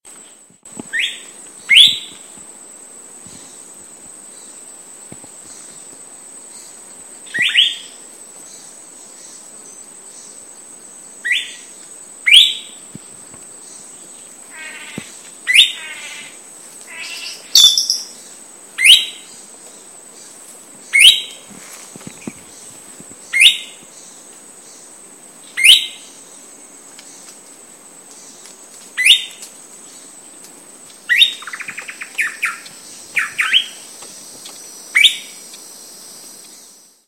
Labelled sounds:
Blue-backed Manakin (Chiroxiphia pareola)
- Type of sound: call
- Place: Fazenda Country, Canavieiras, Bahia state, Brazil
- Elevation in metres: 50
- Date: 2013-01-24 10:00